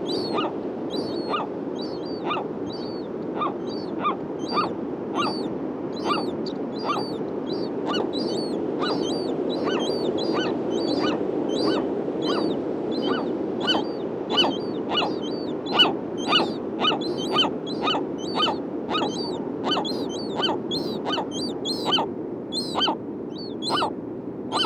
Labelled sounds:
Western Gull (Larus occidentalis)